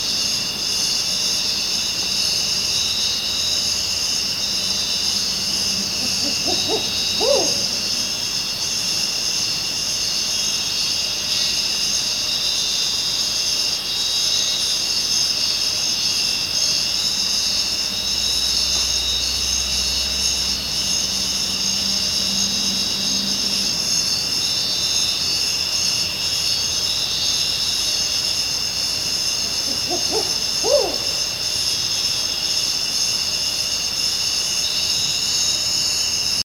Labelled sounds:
Black-and-white Owl (Strix nigrolineata)